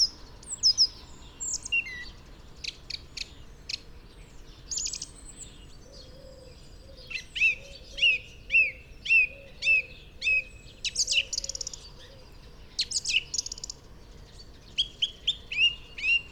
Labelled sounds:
Song Thrush (Turdus philomelos)
- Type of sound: song
- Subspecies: clarkei
- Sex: male
- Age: adult
- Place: Ryedale District (near Helperthorpe), North Yorkshire, England, United Kingdom
- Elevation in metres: 80
- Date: 2021-02-21 07:16